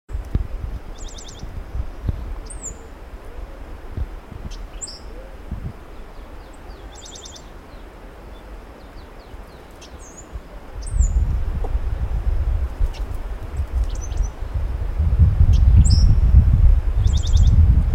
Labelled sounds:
Five-striped Sparrow (Amphispizopsis quinquestriata)
- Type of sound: song
- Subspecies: quinquestriata
- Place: Guadalajara, Guadalajara, Jalisco, Mexico
- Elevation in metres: 1400
- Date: 2015-08-04 14:30